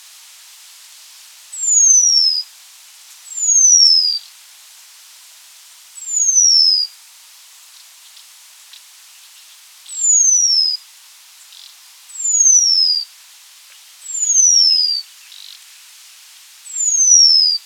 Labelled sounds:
Chinese Penduline Tit (Remiz consobrinus)
- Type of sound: song
- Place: 大宁水库及其东部永定河废弃河道, Beijing, China
- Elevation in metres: 70
- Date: 2023-05-07 09:19